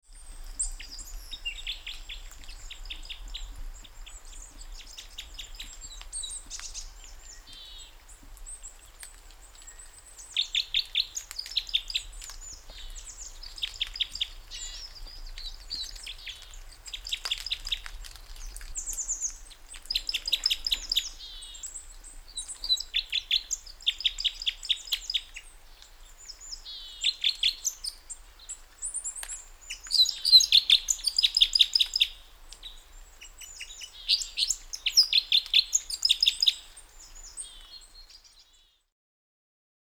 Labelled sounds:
Red Crossbill (Loxia curvirostra)
- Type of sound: song
- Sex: male
- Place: Gmina Lipowiec Kościelny, mławski, mazowieckie, Poland
- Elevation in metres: 170
- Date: 2017-03-20 09:30
- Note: Adult male in the larch woods. Rain noise